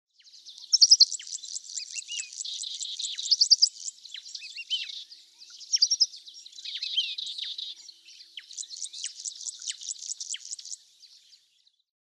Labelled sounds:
Pale Prinia (Prinia somalica)
- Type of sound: song
- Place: South of Yabello, Ethiopia
- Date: 2015-12-15 8:00